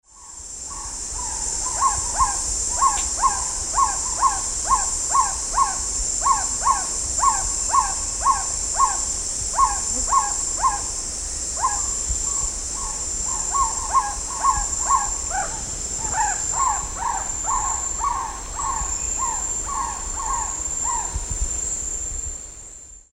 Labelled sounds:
Choco Trogon (Trogon comptus)
- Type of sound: song
- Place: Esmeraldas: Charco Vicente, Río San Miguel, Cotacachi-Cayapas Ecological Reserve, Ecuador
- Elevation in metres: 300